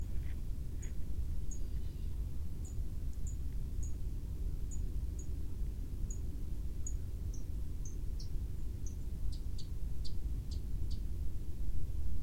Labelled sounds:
Rufous-capped Warbler (Basileuterus rufifrons)
- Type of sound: call
- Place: PARQUE ECOLOGICO AJUSCO MEDIO, Mexico
- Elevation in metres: 2700
- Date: 2014-01-09 08:30